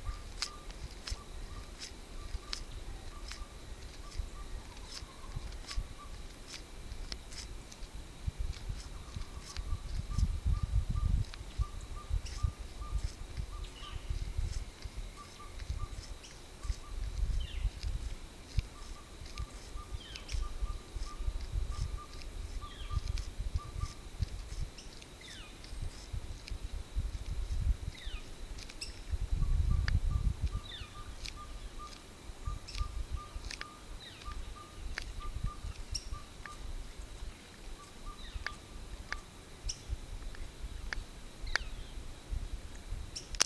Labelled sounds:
Mountain Pygmy Owl (Glaucidium gnoma)
- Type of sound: song